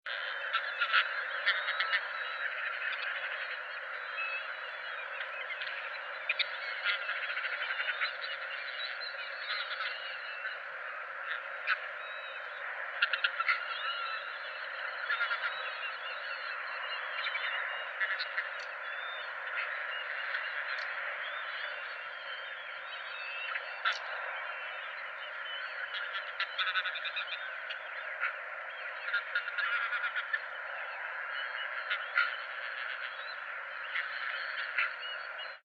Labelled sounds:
Pink-footed Goose (Anser brachyrhynchus)
- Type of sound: call
- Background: Winterkoning)
- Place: Uitkerkse polders, West-Vlaanderen, Belgium
- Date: 2007-11-24 08:35